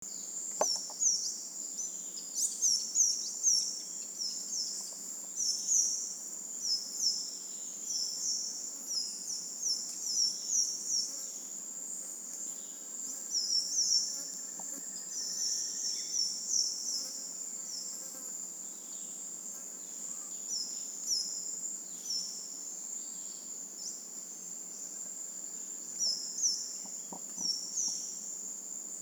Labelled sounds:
Blue-backed Tanager (Cyanicterus cyanicterus)
- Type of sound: song
- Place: Portel, state of Pará., Brazil
- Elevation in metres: 70
- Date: 2021-09-22 06:00